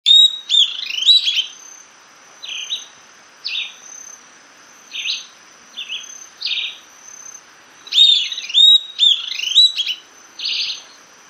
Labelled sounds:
Southern Antpipit (Corythopis delalandi)
- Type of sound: song
- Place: Foz do Iguaçu, Foz do Iguaçu, Paraná, Brazil
- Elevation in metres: 180
- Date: 2017-09-22 09:28